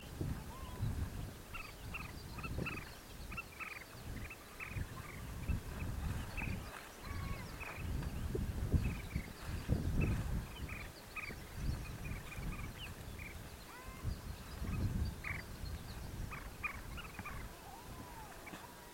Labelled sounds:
Pallas's Sandgrouse (Syrrhaptes paradoxus)
- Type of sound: call, flight call
- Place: Baatsagaan, Bayankhongor, Mongolia
- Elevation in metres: 1300
- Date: 2017-05-26 09:00